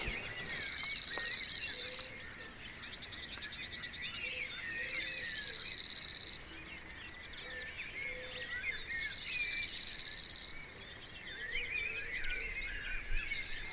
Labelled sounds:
Cirl Bunting (Emberiza cirlus)
- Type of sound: song
- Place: Massa d'Albe, Province of L'Aquila, Abruzzo, Italy
- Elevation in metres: 1100
- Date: 2023-06-02 05:30